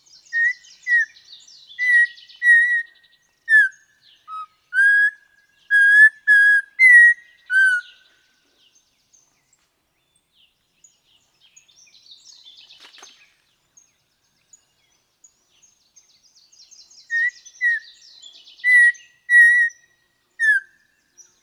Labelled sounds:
Audubon's Oriole (Icterus graduacauda)
- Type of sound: song